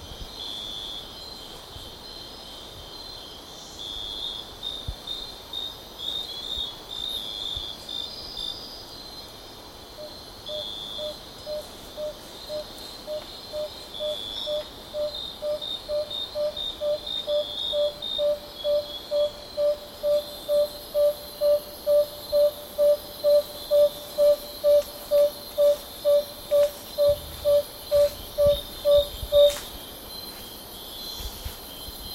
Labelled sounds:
Tawny-bellied Screech Owl (Megascops watsonii)
- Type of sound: song